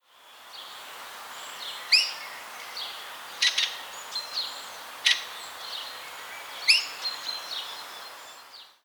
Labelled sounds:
Fieldfare (Turdus pilaris)
- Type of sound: call
- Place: Park Północny (near Tychy), Tychy, śląskie, Poland
- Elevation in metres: 260
- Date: 2019-03-25 14:30
- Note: City park, high pass filter 1400 Hz, ZOOM H1n